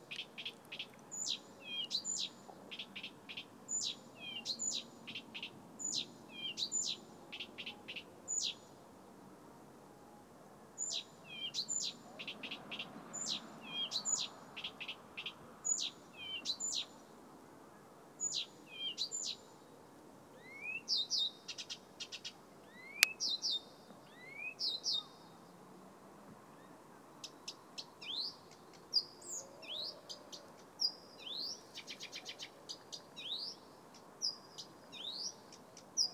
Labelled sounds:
Blyth's Reed Warbler (Acrocephalus dumetorum)
- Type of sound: song